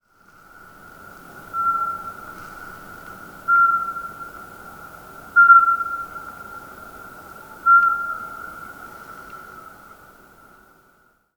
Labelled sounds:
Eurasian Pygmy Owl (Glaucidium passerinum)
- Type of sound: song
- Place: Ejstrupholm, Ikast-Brande Municipality, Central Denmark Region, Denmark
- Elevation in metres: 80
- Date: 2024-03-08 19:00